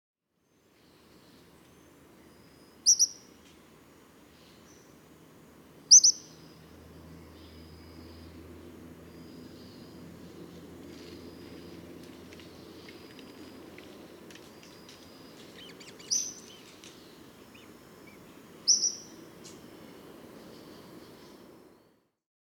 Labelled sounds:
Tropical Kingbird (Tyrannus melancholicus)
- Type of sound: call
- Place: Metropolitan Park, Panama city, Panama
- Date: 2015-02-24 7:00